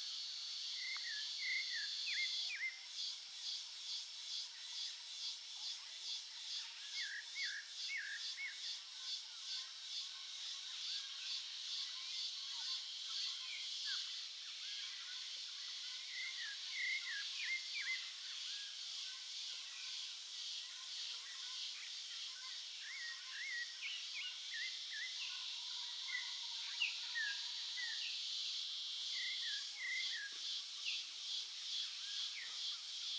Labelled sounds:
Pale-breasted Thrush (Turdus leucomelas)